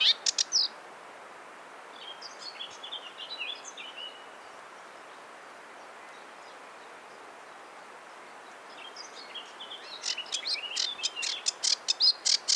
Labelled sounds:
Sedge Warbler (Acrocephalus schoenobaenus)
- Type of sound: song